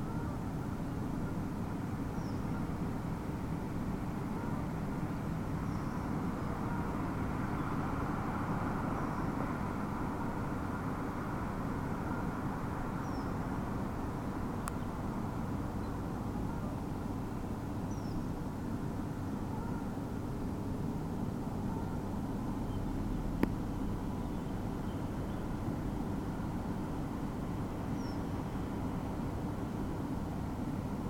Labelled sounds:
Common Kingfisher (Alcedo atthis)
- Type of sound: nocturnal flight call